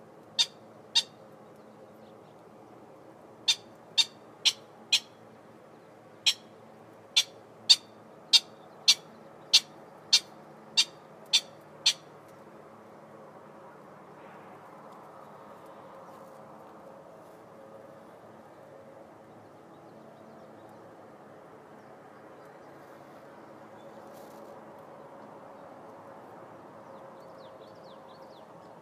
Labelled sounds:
Ridgway's Rail (Rallus obsoletus)
- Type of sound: call